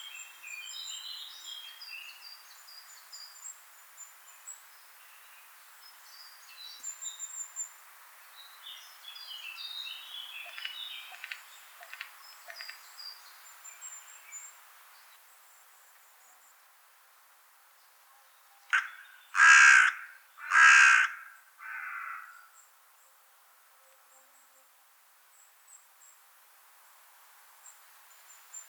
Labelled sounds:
Carrion Crow (Corvus corone)
- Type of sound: call